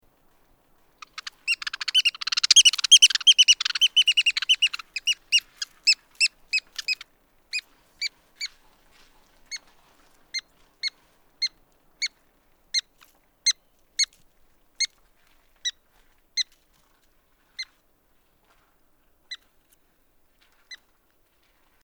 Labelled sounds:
Des Murs's Wiretail (Sylviorthorhynchus desmurii)
- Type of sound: song
- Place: Parque Nacional Nahuelbuta, VIII Region, Chile
- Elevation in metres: 1200
- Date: 2011-11-11 11:30
- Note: agitated song in response to playback, from a bird in a stunted Chusquea bamboo understory in Araucaria forest